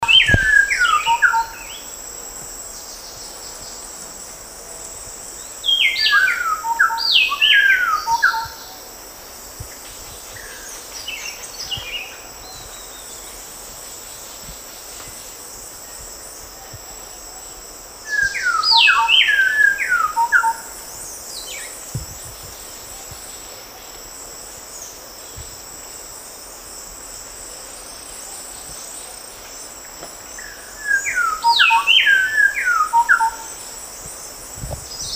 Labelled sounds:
Black-bellied Wren (Pheugopedius fasciatoventris)
- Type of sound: song
- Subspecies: melanogaster
- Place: Bosque del Rio Tigre, Costa Rica
- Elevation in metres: 130
- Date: 2013-12-27 08:00